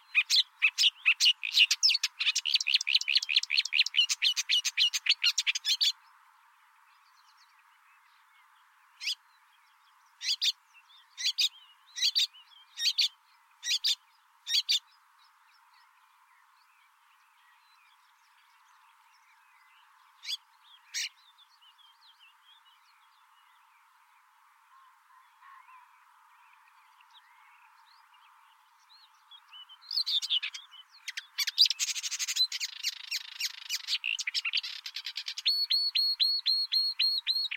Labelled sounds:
Marsh Warbler (Acrocephalus palustris)
- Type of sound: song